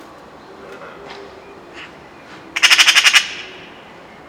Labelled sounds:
Eurasian Magpie (Pica pica)
- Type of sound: call
- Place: Versailles, Yvelines, Île-de-France, France
- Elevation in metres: 110
- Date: 2018-05-02 06:30